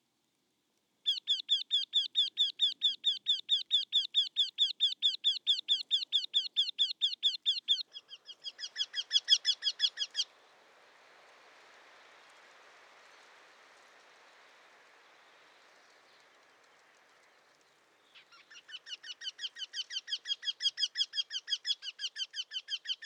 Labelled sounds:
Eurasian Wryneck (Jynx torquilla)
- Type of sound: song
- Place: La Chaux-du-Dombief, Jura, Bourgogne-Franche-Comté, France
- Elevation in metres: 1000
- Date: 2021-04-17 07:30